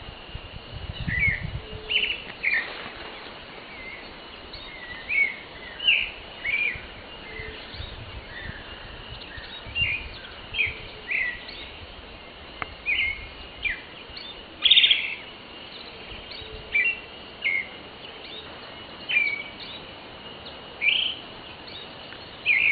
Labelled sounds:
Creamy-bellied Thrush (Turdus amaurochalinus)
- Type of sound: song